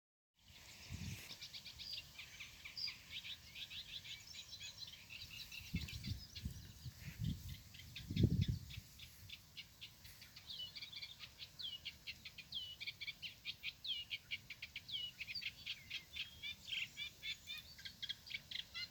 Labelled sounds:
Eurasian Reed Warbler (Acrocephalus scirpaceus)
- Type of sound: aberrant, mimicry/imitation, song
- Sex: male
- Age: adult
- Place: Kingston upon Hull, Kingston upon Hull, England, United Kingdom
- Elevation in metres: 0
- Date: 2022-05-17 06:30
- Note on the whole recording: Very unusual song, with phrases sounding almost like Marsh and Blyth's reed at times, with a fair amount of mimicry (Swallow, Goldfinch, Avocet, Blackbird). Another recording to be linked